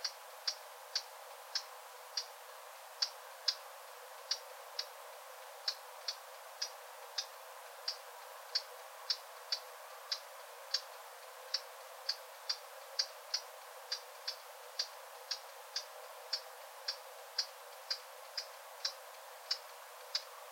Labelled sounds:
Eurasian Blackcap (Sylvia atricapilla)
- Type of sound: alarm call